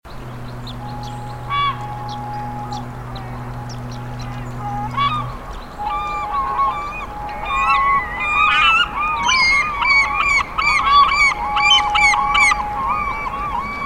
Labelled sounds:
Glaucous-winged Gull (Larus glaucescens)
- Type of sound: call
- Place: Rocky Point Bird Observatory, Metchosin, Vancouver Island, BC, Canada
- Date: 2012-08-13 06:13